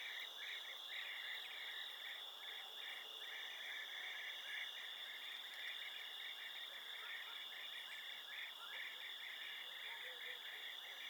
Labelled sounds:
European Bee-eater (Merops apiaster)
- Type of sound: nocturnal flight call